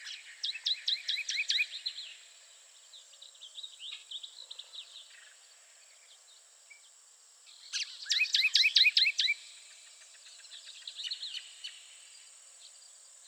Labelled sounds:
Canyon Towhee (Melozone fusca)
- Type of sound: song